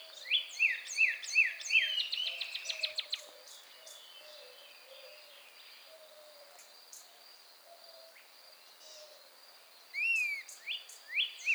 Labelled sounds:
Dusky-capped Flycatcher (Myiarchus tuberculifer)
- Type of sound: call